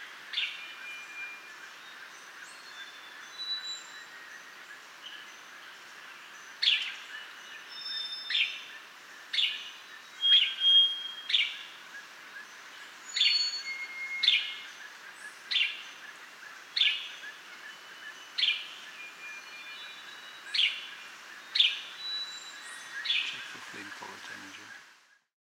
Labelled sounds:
Flame-colored Tanager (Piranga bidentata)
- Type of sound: call